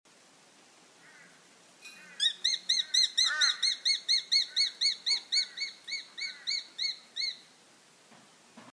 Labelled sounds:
Brown Goshawk (Accipiter fasciatus)
- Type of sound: call
- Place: Broome Bird Observatory, Western Australia, Australia
- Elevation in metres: 20
- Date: 2015-04-25 07:00
- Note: Calling while perched on a water tank